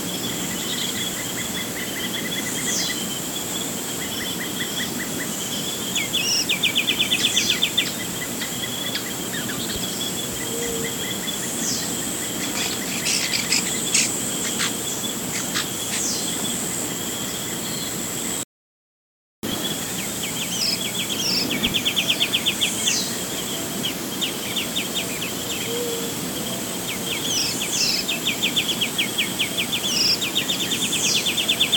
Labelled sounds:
White-winged Becard (Pachyramphus polychopterus)